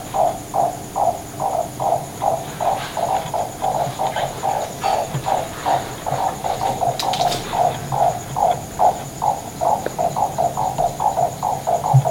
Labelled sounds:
Large-tailed Nightjar (Caprimulgus macrurus)
- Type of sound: call, duet
- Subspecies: bimaculatus
- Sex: female, male
- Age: adult
- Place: Peninsular Malaysia (near Ipoh), Negeri Perak, Malaysia
- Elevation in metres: 60
- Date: 2020-10-24 05:00
- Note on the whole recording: These posts are to discuss the different calls and song made by the Large-tailed Nightjar. I am attempting to summarise observations over many years. Note that we have had a male Large-tailed Nightjar live with us in very close proximity for 2.5 years (day time roost in the garden) which only stopped earlier this year. This bird has become very accustomed to us and allows close observation of behaviour at other time, even 4-6am when with a mate. These are a number of calls/song made. These are the second most often heard calls are softer ‘growling’ notes. These are most commonly used during courtship with a response from the partner. These calls can carry on for long periods. For example, this morning I was woken up by the calls just before 4am and continued to hear them, with short breaks, until 5.45am. The growling calls are initiated by the male and, after a short while, the female joins in. The female is initially further way but slowly comes closer, until the pair is less than 0.5 meter apart. There are some brief aerial displays while the calls are going on. There is a wave pattern to their mutual-growling-courtship calls – a crescendo-decrescendo nature – where the calls become louder and softer and louder again. The calls become a tight synchronised duet which may be an important element in the mating or bonding process. Recording from this morning showed 186 notes per minute. The notes last 0.1-0.2 seconds and are very low frequency of 1-2kHz